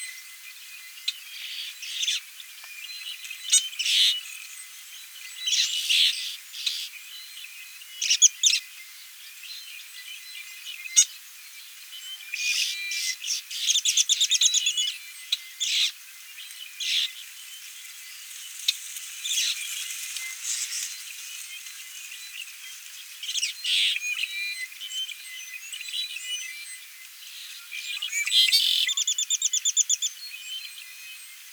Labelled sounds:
Red-winged Blackbird (Agelaius phoeniceus)
- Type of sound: call, song
- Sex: male
- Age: juvenile
- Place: Paredones, Ahome, Sinaloa, Mexico
- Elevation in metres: 0
- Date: 2020-06-25 19:00